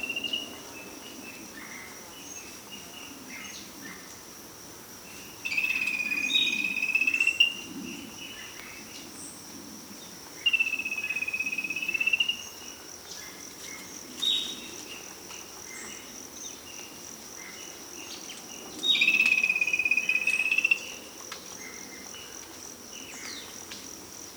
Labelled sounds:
Rufous-capped Antthrush (Formicarius colma)